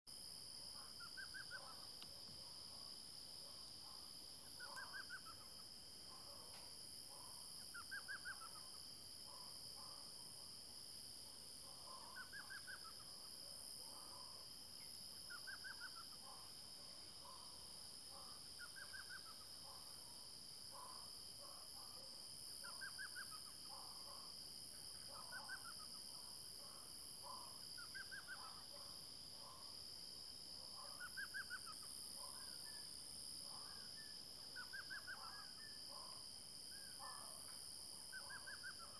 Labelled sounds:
Elf Owl (Micrathene whitneyi)
- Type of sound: song
- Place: Kickapoo Cavern State Park, Texas, United States
- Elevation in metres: 550
- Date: 2016-04-14 23:00
- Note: Bird calling from a small tree near the office at a distance of 50 feet. Barking Frog (Craugastor augusti) in background